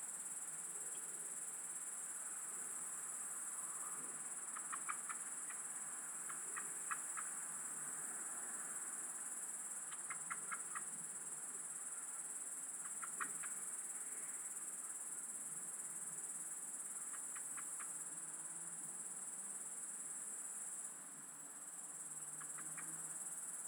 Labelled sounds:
Common Blackbird (Turdus merula)